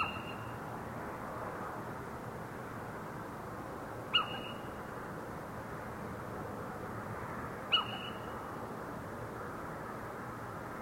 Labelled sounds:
Little Owl (Athene noctua)
- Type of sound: call